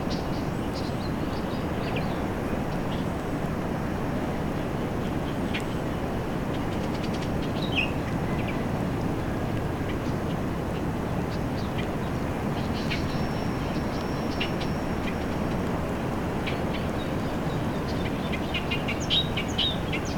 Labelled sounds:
Nauru Reed Warbler (Acrocephalus rehsei)
- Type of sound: song
- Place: Anibare, Anibare, Nauru
- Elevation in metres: 30
- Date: 2017-02-25 08:30
- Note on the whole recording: Singing in low shrubs on interior plateau. Extremely deformed terrain